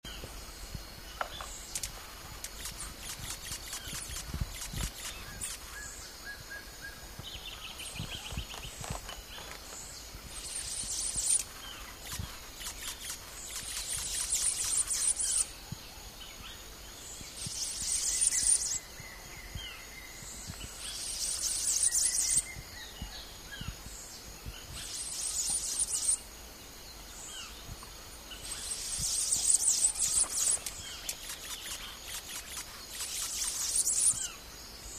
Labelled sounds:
Blue-tailed Emerald (Chlorostilbon mellisugus)
- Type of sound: call, song
- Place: Villa Rica area, Pasco, Peru
- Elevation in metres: 1500
- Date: 2008-05-06 10:00
- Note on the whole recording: Not 100% sure about ID